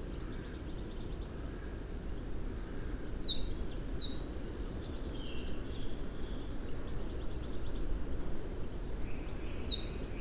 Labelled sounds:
Common Chiffchaff (Phylloscopus collybita)
- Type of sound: song